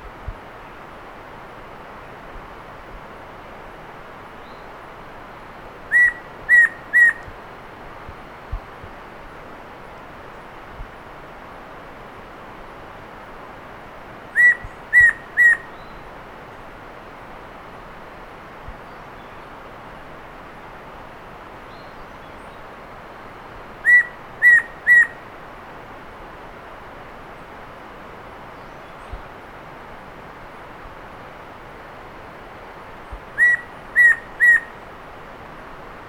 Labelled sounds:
Red-and-white Antpitta (Grallaria erythroleuca)
- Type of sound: song